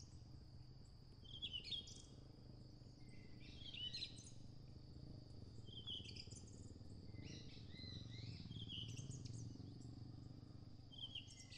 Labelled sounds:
Glossy-black Thrush (Turdus serranus)
- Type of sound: song